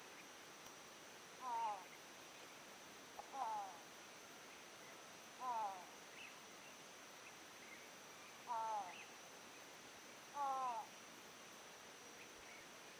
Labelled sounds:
Collared Forest Falcon (Micrastur semitorquatus)
- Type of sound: song
- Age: adult
- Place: Santa Rita do Novo Destino, Goiás, Chácara Jayrson, Brazil
- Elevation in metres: 500
- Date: 2020-07-26 6:17